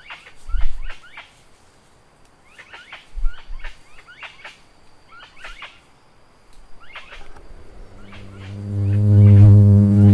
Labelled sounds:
Colombian Chachalaca (Ortalis columbiana)
- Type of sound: song